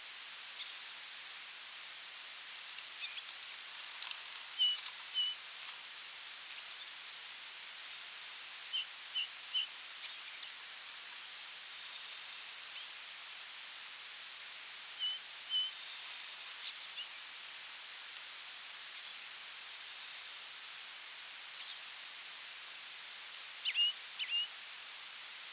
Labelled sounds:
Ring Ouzel (Turdus torquatus)
- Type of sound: song